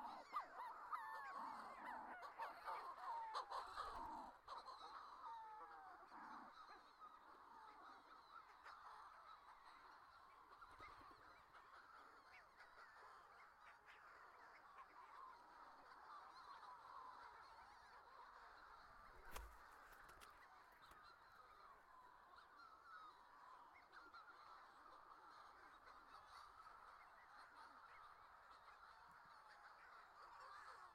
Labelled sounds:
Manx Shearwater (Puffinus puffinus)
- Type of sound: call